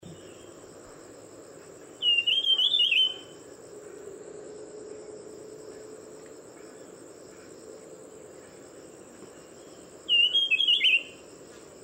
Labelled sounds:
Dusky Fulvetta (Schoeniparus brunneus)
- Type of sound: song
- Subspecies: brunneus
- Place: Liujiao Township, Chiayi County, Taiwan Province, Taiwan
- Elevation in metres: 500
- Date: 2015-04-23 16:00